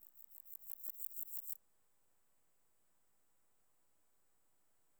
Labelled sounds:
Meadow Grasshopper (Pseudochorthippus parallelus)
- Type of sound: calling song
- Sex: male
- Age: adult
- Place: Staverdense leemputten, 25VI2019, Netherlands
- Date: 2019-06-26 21:00
- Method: studio recording